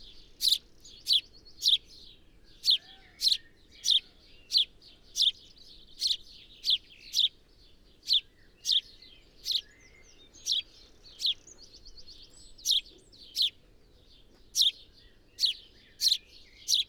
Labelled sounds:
House Sparrow (Passer domesticus)
- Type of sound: song